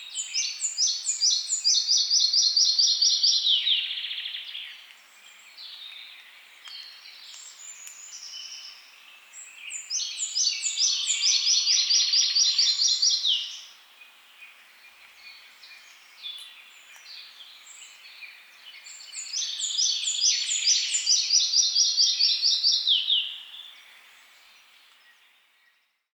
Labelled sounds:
Red-breasted Flycatcher (Ficedula parva)
- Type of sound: song